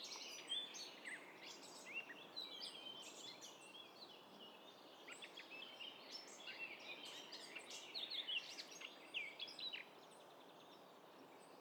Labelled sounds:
Eurasian Blackcap (Sylvia atricapilla)
- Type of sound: song